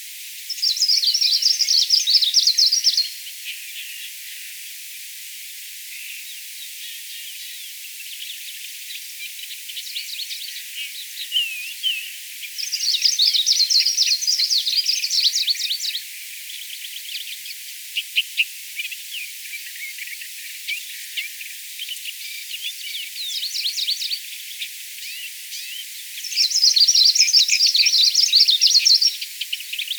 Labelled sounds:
Two-barred Warbler (Phylloscopus plumbeitarsus)
- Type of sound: song